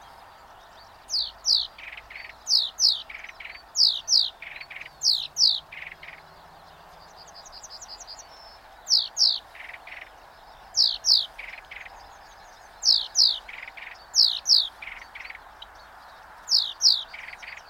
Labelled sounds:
Blyth's Reed Warbler (Acrocephalus dumetorum)
- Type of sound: song